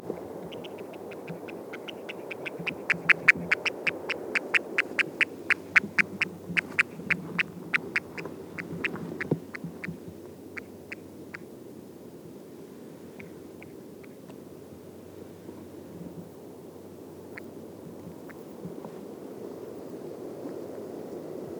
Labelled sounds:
European Nightjar (Caprimulgus europaeus)
- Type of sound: alarm call
- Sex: female
- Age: adult
- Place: Schoorl, Bergen, Noord-Holland, Netherlands
- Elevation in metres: 10
- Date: 2020-07-16 22:15
- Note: westenwind, licht bewolkt, half open duin/heide. vogel vloog af en toe om me heen, roepend. roep aan mij gericht. ging daarna voor me op paaltje zitten, vloog weer af, ging op de grond zitten en zocht daarna contact met mannetje. mono/omni/parabool